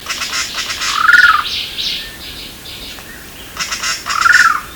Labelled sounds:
Fülleborn's Boubou (Laniarius fuelleborni)
- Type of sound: call
- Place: Chervemba-area_unspecified_meters, Ndundulu Forest, Udzungwa Mts, Tanzania
- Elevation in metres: 2130
- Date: 1991-09-06 07:03
- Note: Typical